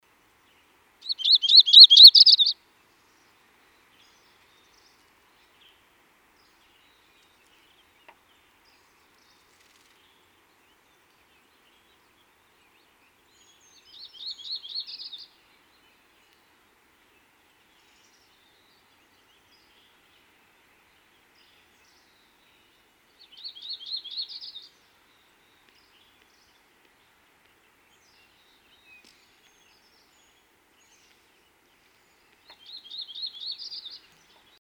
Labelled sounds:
Myrtle Warbler (Setophaga coronata)
- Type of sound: song
- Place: Beartrap Meadow, Tahoe National Forest (near Calpine), Sierra, California, United States
- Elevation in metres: 2100
- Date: 2000-06-12 06:08